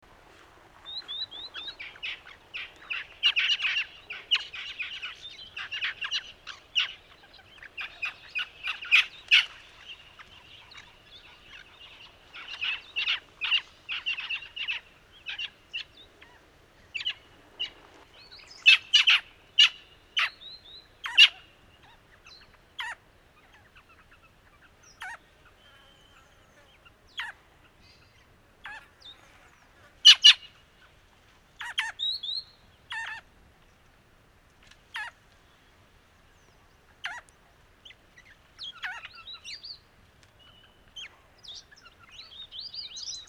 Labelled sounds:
Eastern Bluebonnet (Northiella haematogaster)
- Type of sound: call
- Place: Ouyen-Patchewollock Road, Victoria, Australia
- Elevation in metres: 80
- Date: 2016-01-18 09:15
- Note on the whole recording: calls from a group of ten or so birds perched high in patchy mallee, along a highway